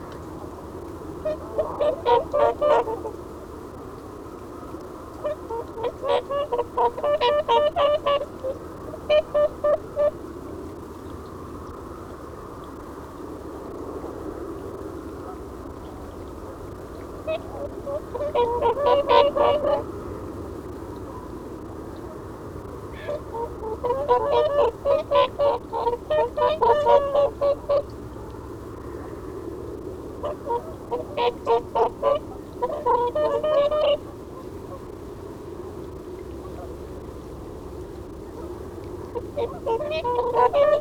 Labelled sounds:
Whooper Swan (Cygnus cygnus)
- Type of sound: call